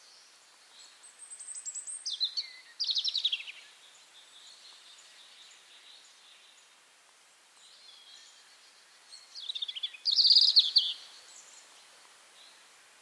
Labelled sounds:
European Robin (Erithacus rubecula)
- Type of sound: song